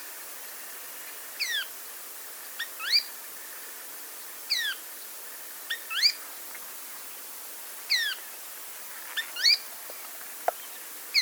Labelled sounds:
Plain-crowned Spinetail (Synallaxis gujanensis)
- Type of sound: song